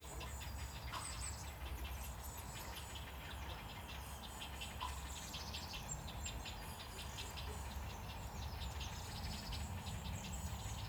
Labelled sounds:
Grey Heron (Ardea cinerea)
- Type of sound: call
- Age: adult, nestling
- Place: South Somerset District (near Fivehead), Somerset, England, United Kingdom
- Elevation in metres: 90
- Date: 2024-04-14 11:00
- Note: Sounds from birds at colony (this is a mixed colony with Little Egrets also present)